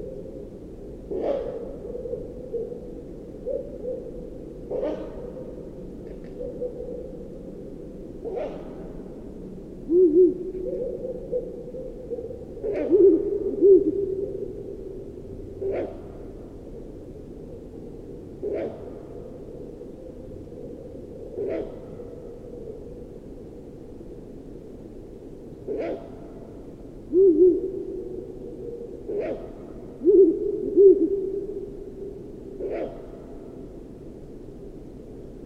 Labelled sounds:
Ural Owl (Strix uralensis)